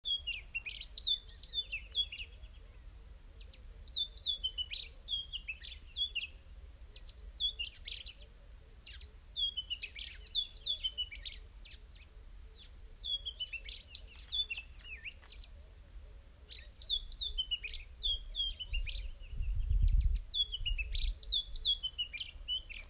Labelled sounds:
White-browed Scrub Robin (Cercotrichas leucophrys)
- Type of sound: song
- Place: Cullinan, Pretoria, Gauteng, South Africa
- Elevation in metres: 1300
- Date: 2018-03-09 16:00
- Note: Single bird singing from dense bushveld. Initially sang from within but soon worked its way out onto a semi-open branch from where it sang undisturbed for a prolonged period of time